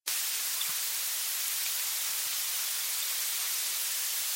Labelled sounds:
Purple Finch (Haemorhous purpureus)
- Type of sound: call
- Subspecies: purpureus
- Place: Onteora Scout Reservation, Livingston Manor, New York, United States
- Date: 2013-11-11 7:00
- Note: Not a very good cut, but I thought this might be worth documenting as it might be rare here